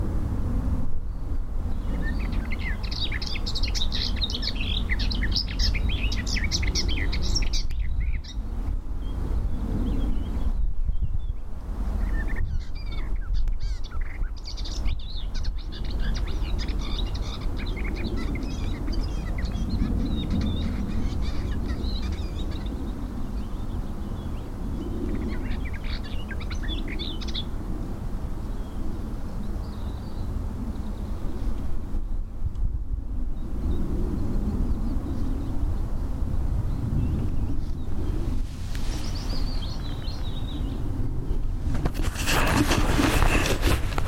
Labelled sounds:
Garden Warbler (Sylvia borin)
- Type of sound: song
- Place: SAMREE Route de Dochamps (near La Roche-en-Ardenne), Luxembourg, Région Wallonne, Belgium
- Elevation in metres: 550
- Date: 2022-05-02 15:00